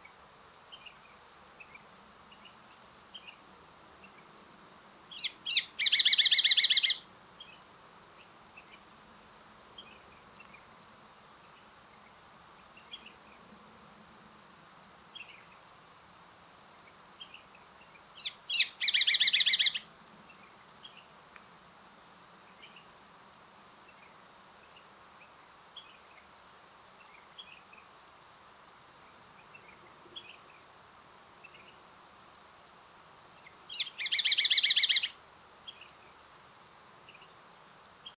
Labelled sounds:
Canyon Towhee (Melozone fusca)